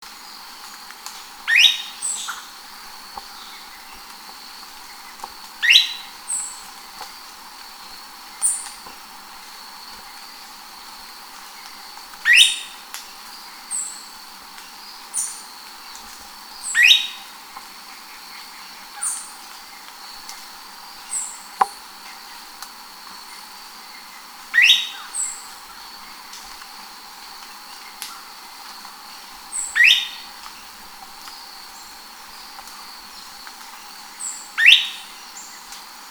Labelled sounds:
Blue-backed Manakin (Chiroxiphia pareola)
- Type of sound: call
- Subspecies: pareola
- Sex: male
- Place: Alcobaça, Bahia, Brazil
- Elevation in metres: 60
- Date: 2017-04-28 07:00
- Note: FCF2083 - Fonoteca Casa da Floresta